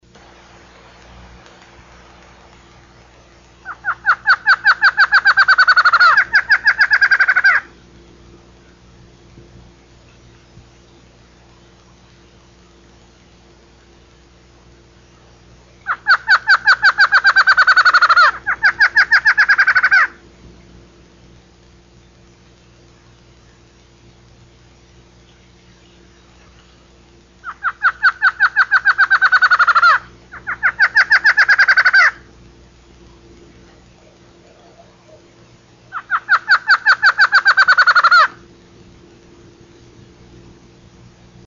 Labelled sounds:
Barred Antshrike (Thamnophilus doliatus)
- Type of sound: song of a pair
- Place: Serra do Arapuá, Pernambuco State, Brazil
- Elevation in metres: 550
- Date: 2004-07-11